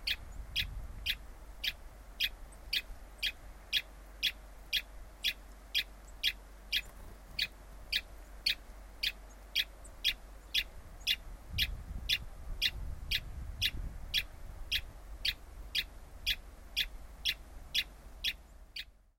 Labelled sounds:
Jalca Tapaculo (Scytalopus frankeae)
- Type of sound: song